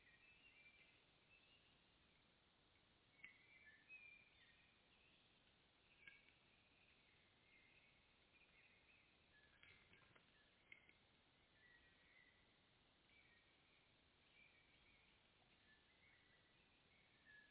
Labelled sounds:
Western Capercaillie (Tetrao urogallus)
- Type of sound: song